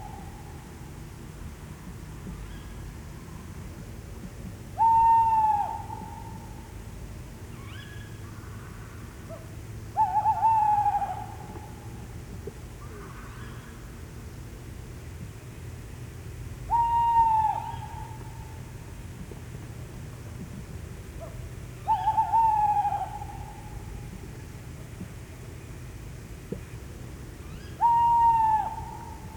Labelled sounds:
Tawny Owl (Strix aluco)